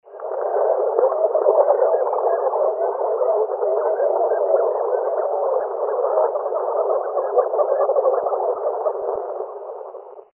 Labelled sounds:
Andean Flamingo (Phoenicoparrus andinus)
- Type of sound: song
- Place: PN Los pozuelos, Jujuy, Argentina
- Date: 2005-06-13